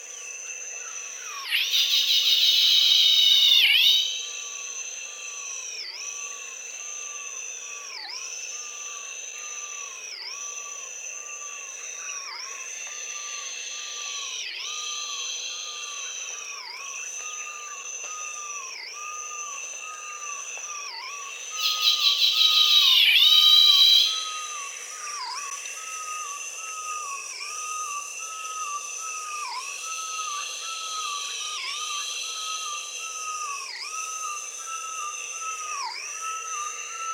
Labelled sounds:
Olive Long-tailed Cuckoo (Cercococcyx olivinus)
- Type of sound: call, song
- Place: Kabo Gilbertiodendron overhunted forest, Congo (Brazzaville)
- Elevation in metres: 222
- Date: 1994-05-20 16:32